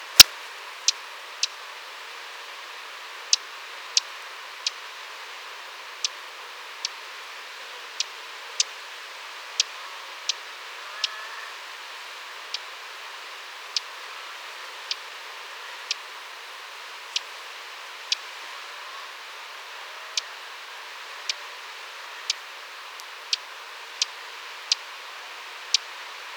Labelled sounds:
Dusky Warbler (Phylloscopus fuscatus)
- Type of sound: call
- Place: Baikal Ringing Station, Tankhoy, Irkutsk, Russian Federation
- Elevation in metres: 440
- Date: 2018-05-24 10:27